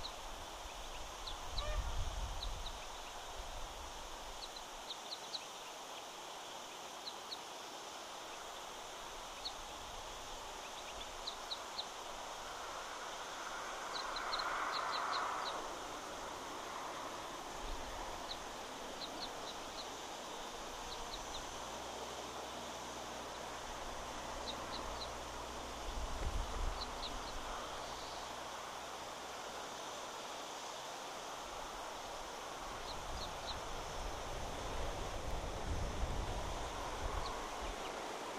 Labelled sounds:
Red Crossbill (Loxia curvirostra)